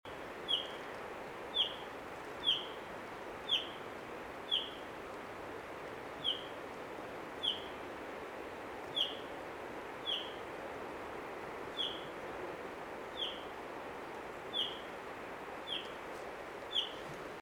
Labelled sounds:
Eurasian Bullfinch (Pyrrhula pyrrhula)
- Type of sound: call
- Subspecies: pileata
- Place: Eurabol, Cataibh, Na Gàidhealtachd, Scotland, United Kingdom
- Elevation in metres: 10
- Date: 2020-12-01 13:37
- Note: Calling bird in migrant habitat at coastline